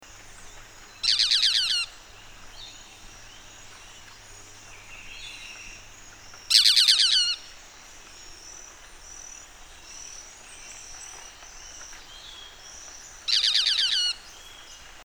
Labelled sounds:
Boat-billed Flycatcher (Megarynchus pitangua)
- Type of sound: call
- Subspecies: chrysogaster
- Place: Humedal del Yalare, Esmeraldas, Ecuador
- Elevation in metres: 50
- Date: 2012-02-22 07:30
- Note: natural vocalization; calls from a bird perched on the top of a tall tree on the edge of a clearing